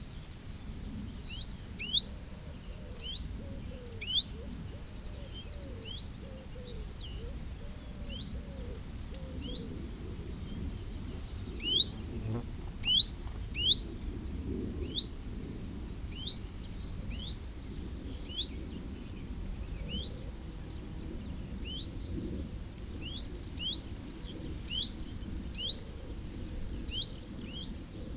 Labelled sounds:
Common Chiffchaff (Phylloscopus collybita)
- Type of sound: call